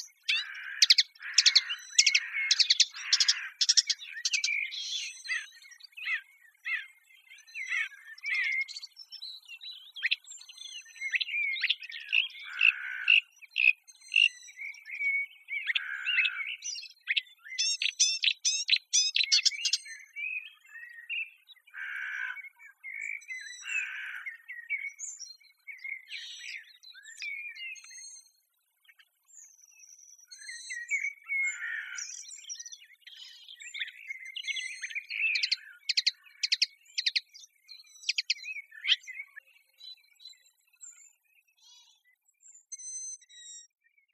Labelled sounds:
Marsh Warbler (Acrocephalus palustris)
- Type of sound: song